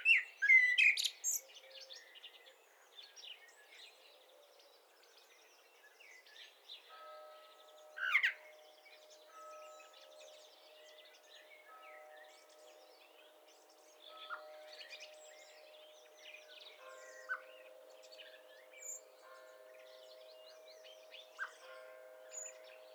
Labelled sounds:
Common Blackbird (Turdus merula)